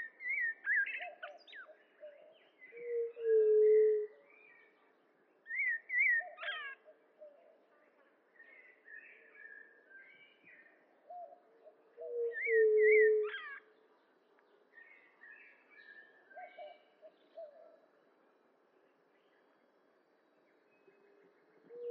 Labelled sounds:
White-tipped Dove (Leptotila verreauxi)
- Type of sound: song